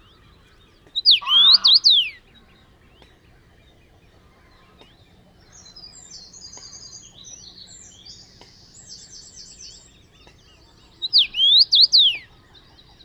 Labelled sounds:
Common Rosefinch (Carpodacus erythrinus)
- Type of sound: song